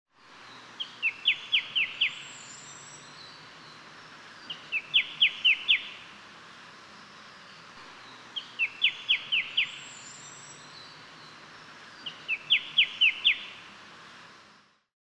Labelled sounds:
Blyth's Shrike-babbler (Pteruthius aeralatus)